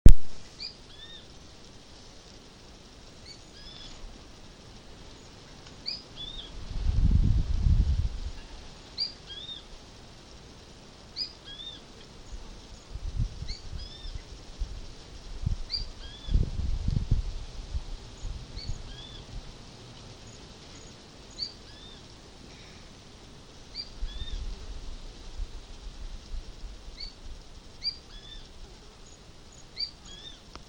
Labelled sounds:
Stripe-breasted Spinetail (Synallaxis cinnamomea)
- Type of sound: song
- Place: Parque Nacional Terepaima, Palavecino, Lara, Venezuela
- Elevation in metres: 850
- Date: 2016-10-30 13:41
- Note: Interior del bosque húmedo, a un metro de altura, orilla de carretera de tierra en vegetación frondosa